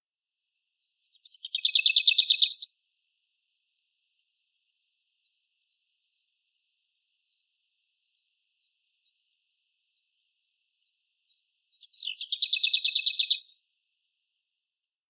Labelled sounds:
Lesser Whitethroat (Curruca curruca)
- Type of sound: song
- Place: Essen-Werden, Ruhrgebiet, Nordrhein-Westfalen, Germany
- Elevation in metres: 110
- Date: 2016-04-16 10:20